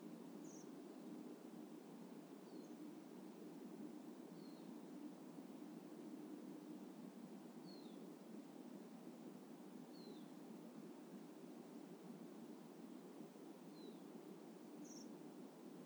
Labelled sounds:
Eurasian Siskin (Spinus spinus)
- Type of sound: call
- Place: Bobingen / Schwettinger -in Bayern, Germany
- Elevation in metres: 516
- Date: 2018-11-20